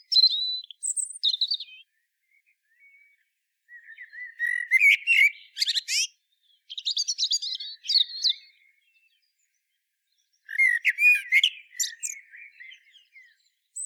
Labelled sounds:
Common Blackbird (Turdus merula)
- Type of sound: song